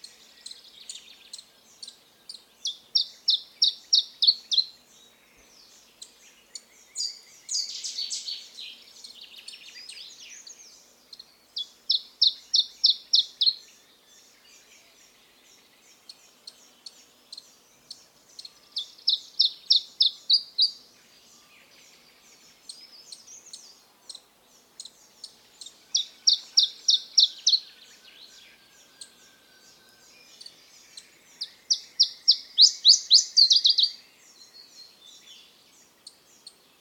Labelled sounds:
Iberian Chiffchaff (Phylloscopus ibericus)
- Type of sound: song